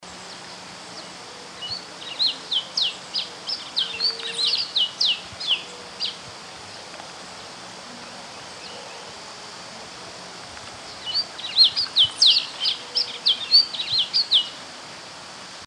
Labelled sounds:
Chestnut-bellied Seedeater (Sporophila castaneiventris)
- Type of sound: song
- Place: Rio Tapajós, Apuí, Amazonas, Brazil
- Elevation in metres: 95
- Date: 2008-03-11 12:00
- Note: DCB 616-3